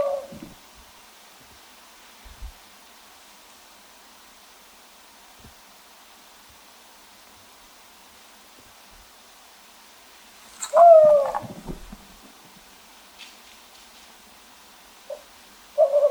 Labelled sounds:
Himalayan Owl (Strix nivicolum)
- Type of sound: song
- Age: adult
- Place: 小龙门国家森林公园, Beijing, China
- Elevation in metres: 1200
- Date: 2023-06-17 23:00